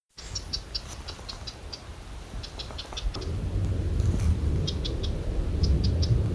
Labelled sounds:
Red-backed Shrike (Lanius collurio)
- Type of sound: alarm call
- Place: Glidersite EZZC Castricum (near Castricum), Castricum, Noord-Holland, Netherlands
- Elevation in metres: 0
- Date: 2020-07-22 10:00